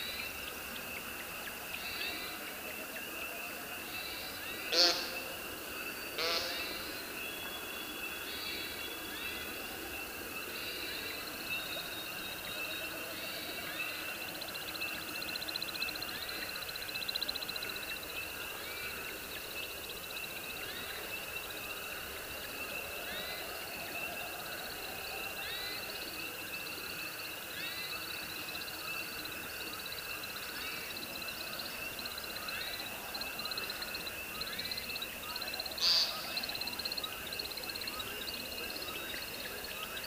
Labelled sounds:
American Woodcock (Scolopax minor)